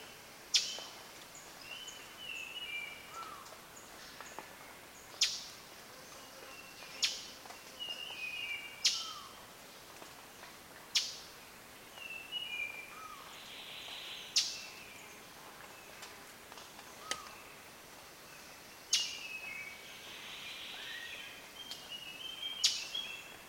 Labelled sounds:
Evergreen Forest Warbler (Bradypterus lopezi)
- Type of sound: call
- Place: Dibililo camp, Mafwemiro forest, Mpwapwa, Dodoma Region, Tanzania
- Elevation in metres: 1972
- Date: 2019-06-24 06:36